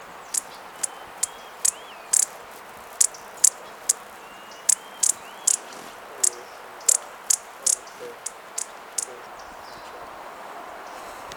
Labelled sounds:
Oaxaca Hummingbird (Eupherusa cyanophrys)
- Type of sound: call
- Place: La Soledad, Oaxaca, Mexico
- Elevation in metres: 1550
- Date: 2012-03-23 9:09
- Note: female foraging